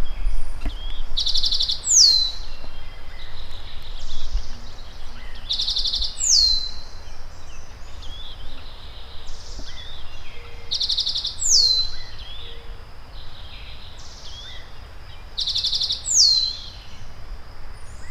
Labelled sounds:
Spotted Towhee (Pipilo maculatus)
- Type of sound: song